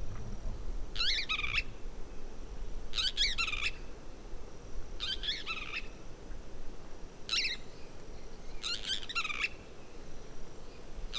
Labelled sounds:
Boat-billed Flycatcher (Megarynchus pitangua)
- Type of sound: song